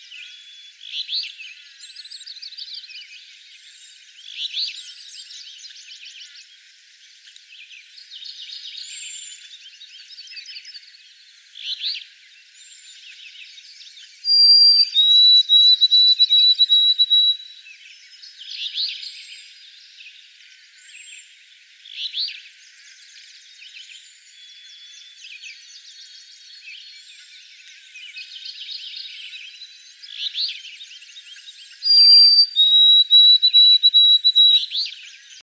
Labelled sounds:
White-throated Sparrow (Zonotrichia albicollis)
- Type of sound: song